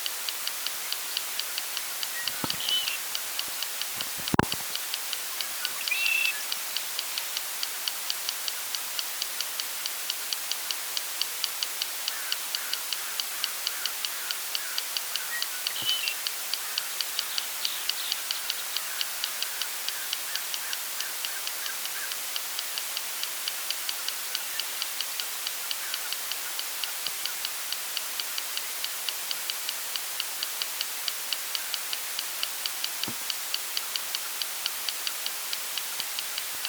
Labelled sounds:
Yellow Rail (Coturnicops noveboracensis)
- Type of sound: call